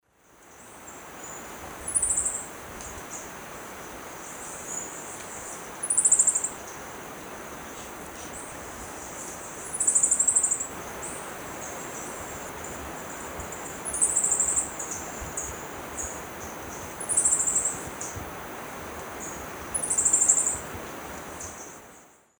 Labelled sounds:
Olive Finch (Arremon castaneiceps)
- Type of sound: call
- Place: Zamora-Chinchipe: Río Bombuscaro, Ecuador
- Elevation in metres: 1000
- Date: 1994-09-21
- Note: Moore et al. 2013: Bird Sounds of Ecuador DVD 3 birds. Edited